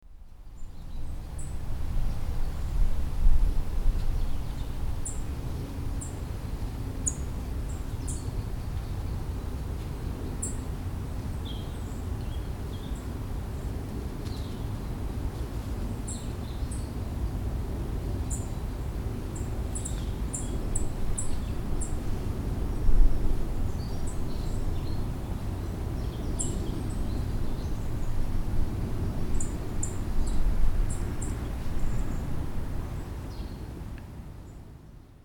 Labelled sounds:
Song Thrush (Turdus philomelos)
- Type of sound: 'tik' calls
- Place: Woking, Surrey, England, United Kingdom
- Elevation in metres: 10
- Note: calls of small group of presumed migrants